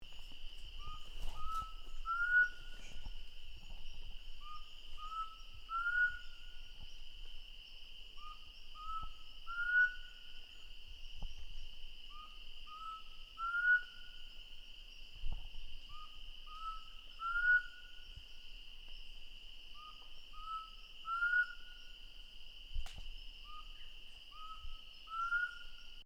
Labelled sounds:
Black Cuckoo (Cuculus clamosus)
- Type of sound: song
- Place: Rumpi Hills northwest of Dikome Balue, Cameroon
- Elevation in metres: 1400
- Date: 2015-03-22 08:26
- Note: Flew in to whistling. Calling in the canopy of submontane forest